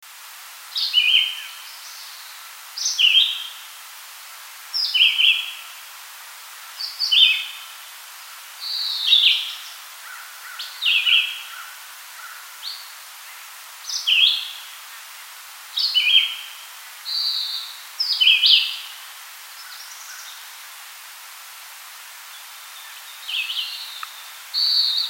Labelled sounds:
Red-eyed Vireo (Vireo olivaceus)
- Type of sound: song
- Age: adult
- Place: NE Sundial Rd, Company Lake, Troutdale, Multnomah County, Oregon, United States
- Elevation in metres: 0
- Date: 2020-08-09 11:57